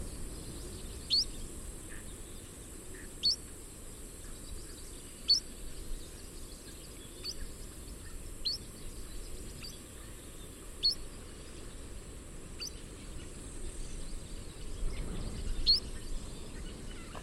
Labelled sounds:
Three-banded Plover (Charadrius tricollaris)
- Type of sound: call
- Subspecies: bifrontatus
- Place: Ankarafantsika Nature Reserve, plateau, Madagascar
- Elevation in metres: 150
- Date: 2017-11-15 10:30